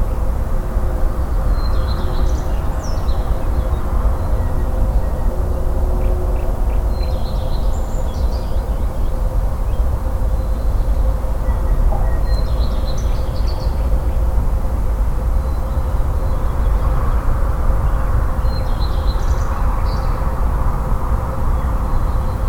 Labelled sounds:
Common Redstart (Phoenicurus phoenicurus)
- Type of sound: song